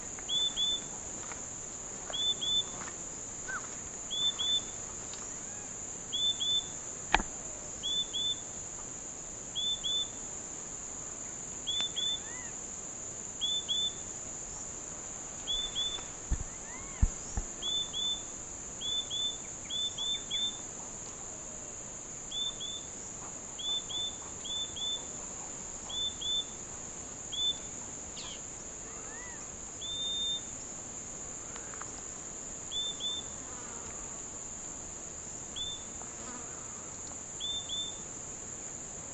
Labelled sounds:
Finsch's Euphonia (Euphonia finschi)
- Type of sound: song
- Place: Surama Eco-Lodge, Guyana
- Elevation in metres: 90
- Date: 2019-10-08 11:00